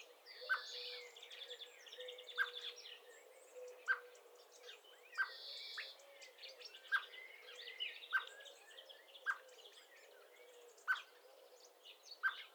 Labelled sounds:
Common Blackbird (Turdus merula)